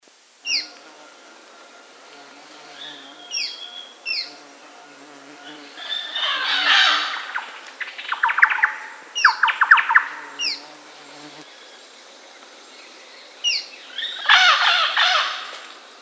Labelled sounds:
Silvery-flanked Antwren (Myrmotherula luctuosa)
- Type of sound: call
- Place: Reserva Natural da Vale do Rio Doce, ES, Brazil
- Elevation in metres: 40
- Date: 2001-01-16 08:35